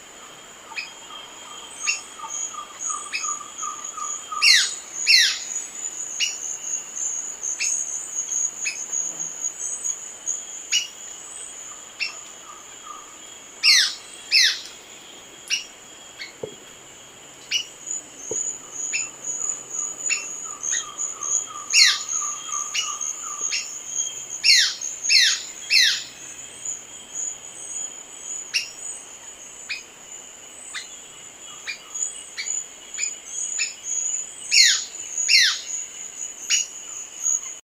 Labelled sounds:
Ochre-bellied Flycatcher (Mionectes oleagineus)